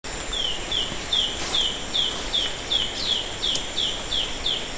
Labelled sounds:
Bare-crowned Antbird (Gymnocichla nudiceps)
- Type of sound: song
- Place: Norcasia, Caldas, Colombia
- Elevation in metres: 280
- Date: 2023-05-05 07:00